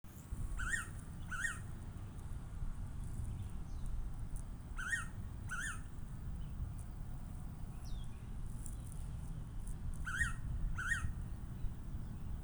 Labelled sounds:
Blue-winged Pitta (Pitta moluccensis)
- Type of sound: call
- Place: Raja Tun Uda Library, Shah Alam, Malaysia
- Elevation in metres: 42
- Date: 2023-04-18 16:30
- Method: in the hand